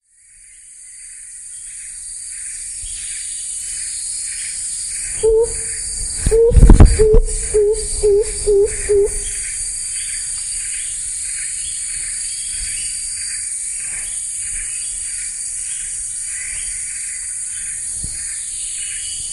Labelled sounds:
Short-toed Coucal (Centropus rectunguis)
- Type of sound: song
- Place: Johor, Panti Forest Reserve, Ridge Trail, Malaysia
- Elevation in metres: 60
- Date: 2011-04-17 10:30